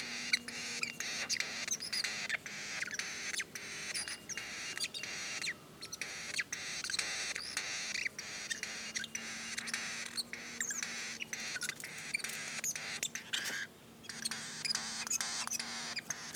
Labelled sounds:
Regent Bowerbird (Sericulus chrysocephalus)